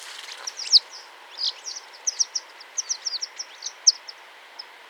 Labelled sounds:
Western Yellow Wagtail (Motacilla flava)
- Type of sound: flight call
- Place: Ersa, Haute-Corse, Corsica, France
- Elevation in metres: 0
- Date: 2019-04-14 07:00